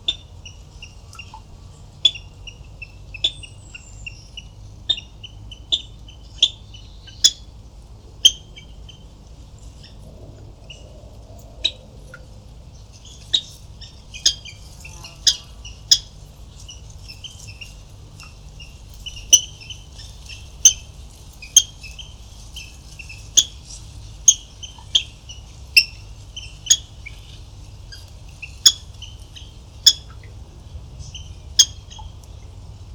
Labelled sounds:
Water Rail (Rallus aquaticus)
- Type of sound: call